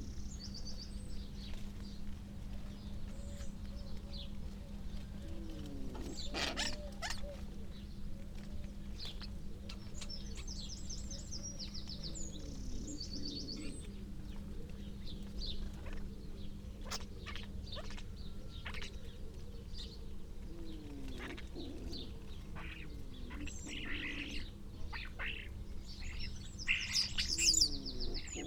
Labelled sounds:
Common Starling (Sturnus vulgaris)